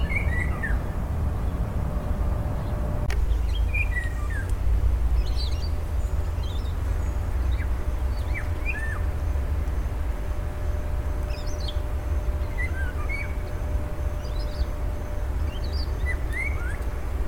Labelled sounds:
Eurasian Golden Oriole (Oriolus oriolus)
- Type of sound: song